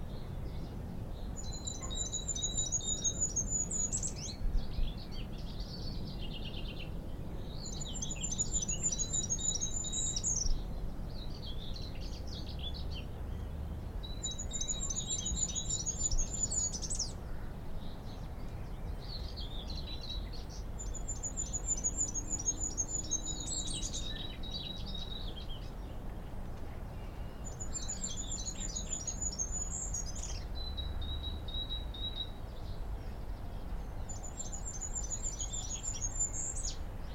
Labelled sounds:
Goldcrest (Regulus regulus)
- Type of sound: song